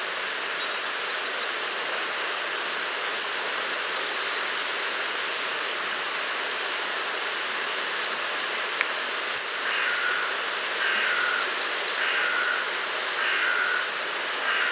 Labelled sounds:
Short-toed Treecreeper (Certhia brachydactyla)
- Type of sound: song